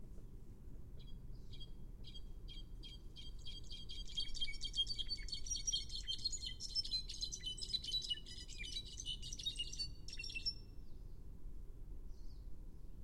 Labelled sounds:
Brown-backed Solitaire (Myadestes occidentalis)
- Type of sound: song
- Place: Mex DF entrance Desierto de los Leones, Mexico
- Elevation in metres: 2900
- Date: 2014-01-31 08:00